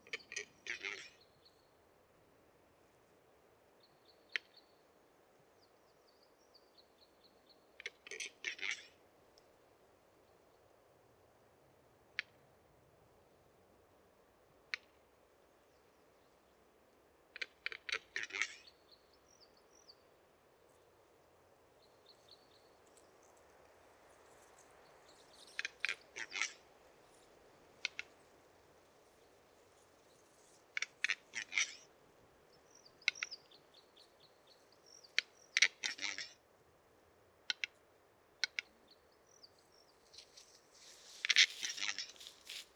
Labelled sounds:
Western Capercaillie (Tetrao urogallus)
- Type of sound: song